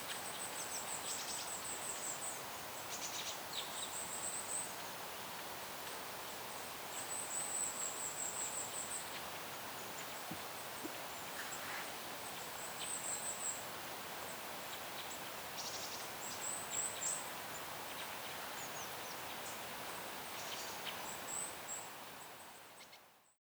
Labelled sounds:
Red Crossbill (Loxia curvirostra)